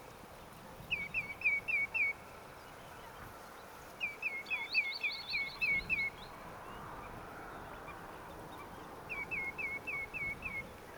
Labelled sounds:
Common Greenshank (Tringa nebularia)
- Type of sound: flight call
- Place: Gmina Książ Wielki (near Częstoszowice), Miechów County, Lesser Poland Voivodeship, Poland
- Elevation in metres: 240
- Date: 2022-04-22 18:30